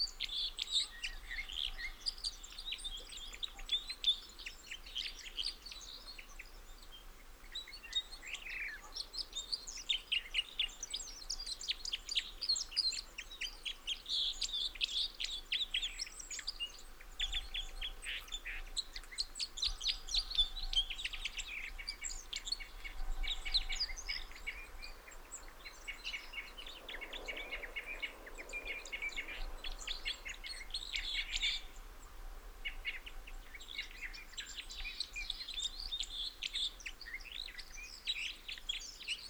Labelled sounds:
Red Crossbill (Loxia curvirostra)